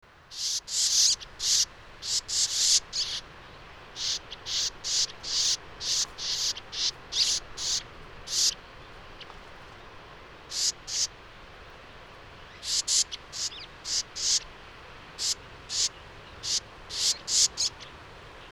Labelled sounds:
Cut-throat Finch (Amadina fasciata)
- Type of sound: alarm call
- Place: Foundiougne, Fatick, Senegal
- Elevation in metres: 0
- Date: 2007-01-28 18:30